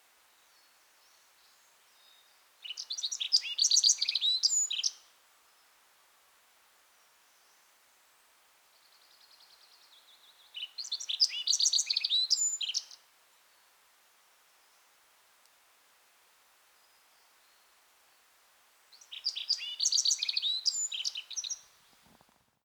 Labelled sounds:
Black-faced Bunting (Emberiza spodocephala)
- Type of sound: song